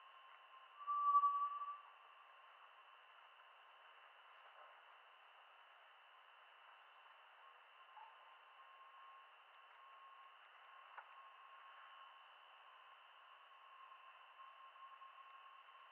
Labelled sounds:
Grey Tinamou (Tinamus tao)
- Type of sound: song
- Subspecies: kleei
- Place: Sadiri Lodge, Bolivia
- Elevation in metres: 900
- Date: 2023-11-02 18:34